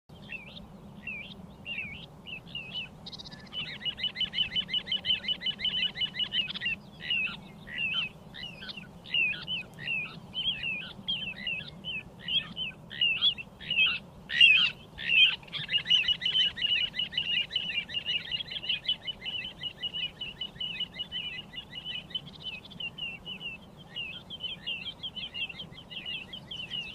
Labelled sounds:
Little Ringed Plover (Charadrius dubius)
- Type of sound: call
- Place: Oder-Spree (near Spreenhagen), Brandenburg, Germany
- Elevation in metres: 40
- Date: 2018-04-22 06:56